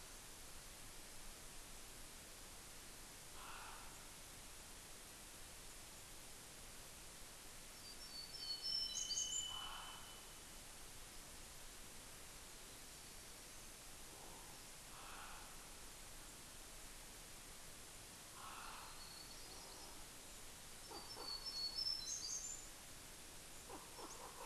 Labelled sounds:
Townsend's Warbler (Setophaga townsendi)
- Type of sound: song